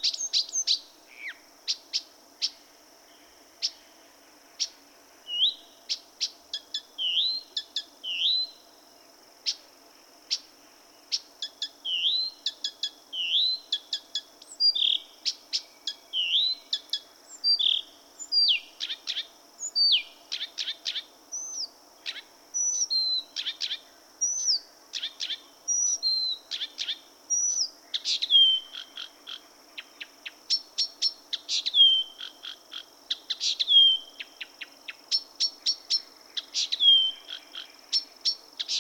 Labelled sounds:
Blyth's Reed Warbler (Acrocephalus dumetorum)